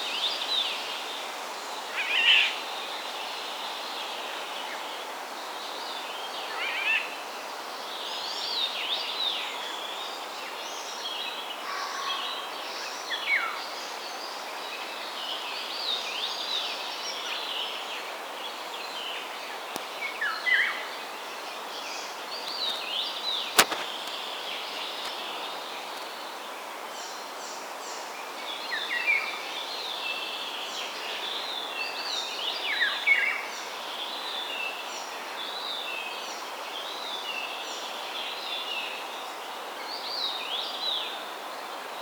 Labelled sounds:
Eurasian Golden Oriole (Oriolus oriolus)